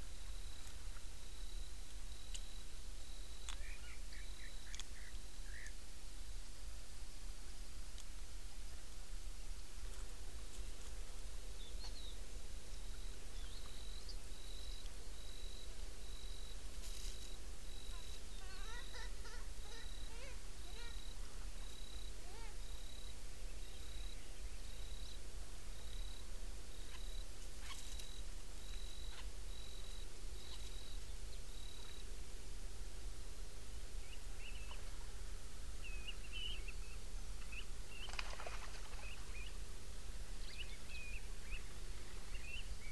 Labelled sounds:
Common Moorhen (Gallinula chloropus)
- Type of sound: call